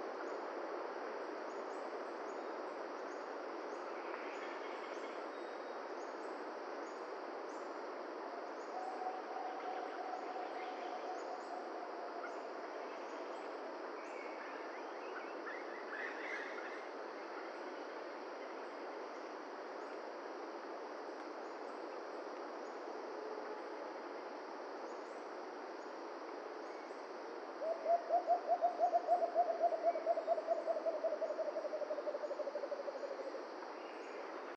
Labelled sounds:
White-eared Brown Dove (Phapitreron leucotis)
- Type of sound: song